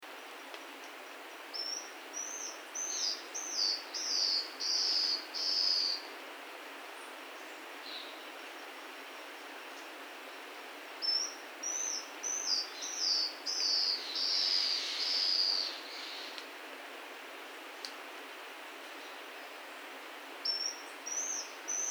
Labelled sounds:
Scaled Antbird (Drymophila squamata)
- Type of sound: song
- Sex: male
- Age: adult
- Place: Reserva Ecológica dos Petroleiros, Tinguá, Nova Iguaçu, RJ, Brazil
- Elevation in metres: 120
- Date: 2013-03-31 09:00